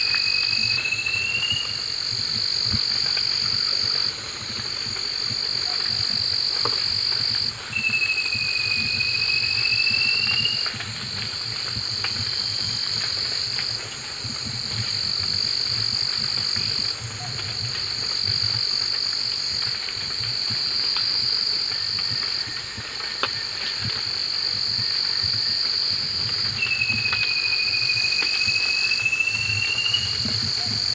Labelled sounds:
Rufous-capped Antthrush (Formicarius colma)
- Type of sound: song